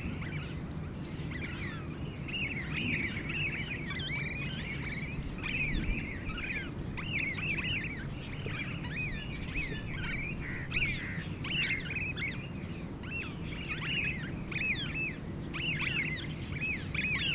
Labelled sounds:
Grey Hypocolius (Hypocolius ampelinus)
- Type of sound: call